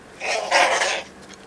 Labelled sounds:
Hooded Crow (Corvus cornix)
- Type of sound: subsong
- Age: adult
- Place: Berlin-Kreuzberg, Germany
- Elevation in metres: 40
- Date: 2022-10-21 08:15
- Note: A foraging Hooded crow (Corvus cornix) grunts. Urban enviroment with maple, poplar, basswood and plane trees, and also some bushes and lawns. Feeding place covered with gravel. Bird ID verified by automatic wildlife camera. WS853. Gain: 16 dB; NR: -6 dB; LPF: No; HPF: No. 8°C, light wind sw, overcast